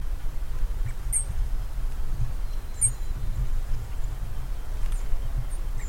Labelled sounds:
Thick-billed Saltator (Saltator maxillosus)
- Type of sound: call
- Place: Faxinal Preto, São José dos Ausentes, Rio Grande do Sul, Brazil
- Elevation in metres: 1200
- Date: 2014-07-28 11:00